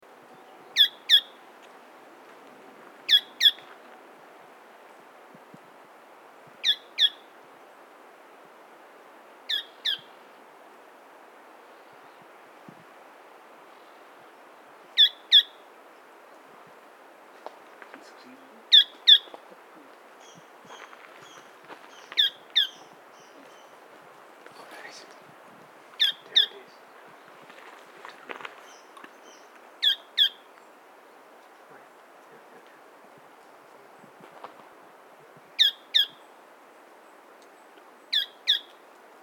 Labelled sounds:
Tschudi's Tapaculo (Scytalopus acutirostris)
- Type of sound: call
- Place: Concepcion, Junín, Peru
- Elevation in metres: 3200
- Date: 2013-10-05 11:54
- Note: Fide Gunnar Engblom. Highpass 250Hz, volume up